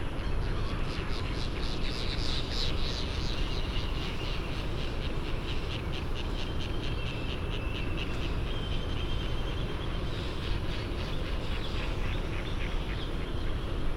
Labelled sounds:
Laysan Albatross (Phoebastria immutabilis)
- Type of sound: call
- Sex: female, male
- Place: Sand Island Midway Atoll, United States
- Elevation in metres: 10
- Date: 2012-03-12 21:10
- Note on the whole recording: Soundscape ... parabolic reflector